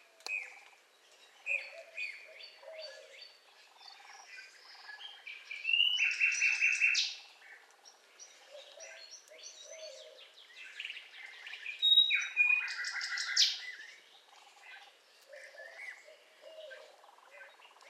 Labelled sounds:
Sinaloa Wren (Thryophilus sinaloa)